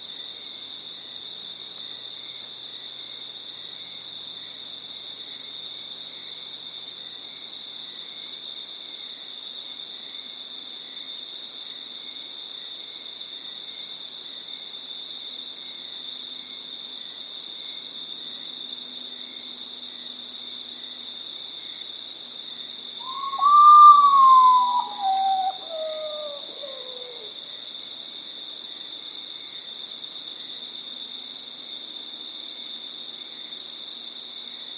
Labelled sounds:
Common Potoo (Nyctibius griseus)
- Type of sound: song